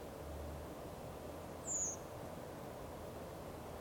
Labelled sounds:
Redwing (Turdus iliacus)
- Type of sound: call, flight call, nocturnal flight call
- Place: Filey, North Yorkshire, England, United Kingdom
- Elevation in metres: 50
- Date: 2023-04-23 22:48